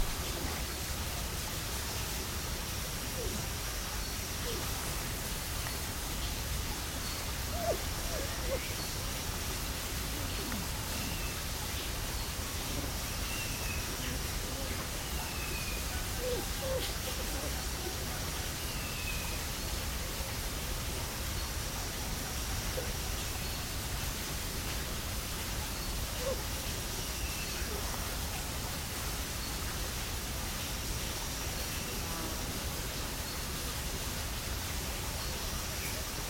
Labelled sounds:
Swinhoe's Pheasant (Lophura swinhoii)
- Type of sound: call
- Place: 坪林大粗坑, Taiwan
- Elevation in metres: 600
- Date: 2022-11-14 07:01